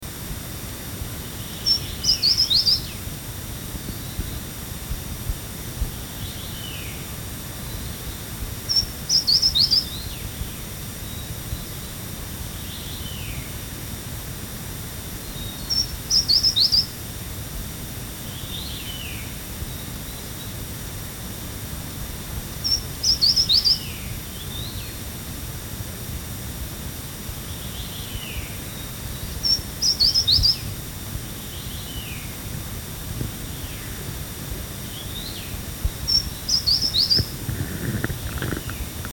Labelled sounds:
Taiwan Cupwing (Pnoepyga formosana)
- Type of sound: ? call
- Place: Taiwan
- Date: 1995-02-05